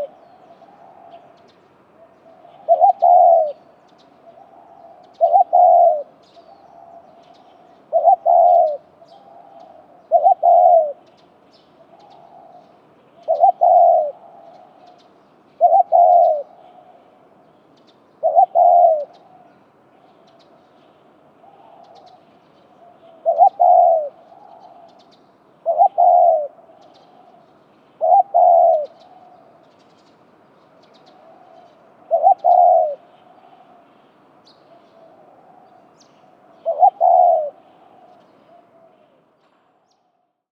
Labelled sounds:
Spotted Dove (Spilopelia chinensis)
- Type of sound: song